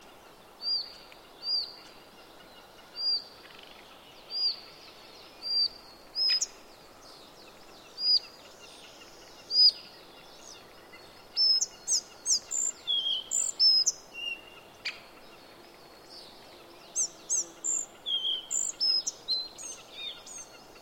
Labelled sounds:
Collared Flycatcher (Ficedula albicollis)
- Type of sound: call, song
- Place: Hajnówka, hajnowski, podlaskie, Poland
- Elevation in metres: 160
- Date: 2019-05-03 10:00